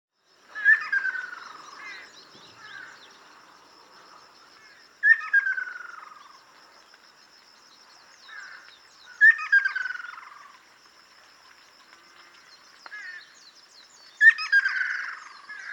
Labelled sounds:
Ruddy Kingfisher (Halcyon coromanda)